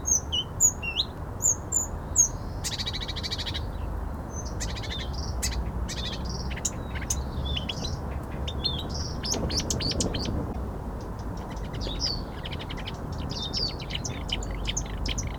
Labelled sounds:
Marsh Warbler (Acrocephalus palustris)
- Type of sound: song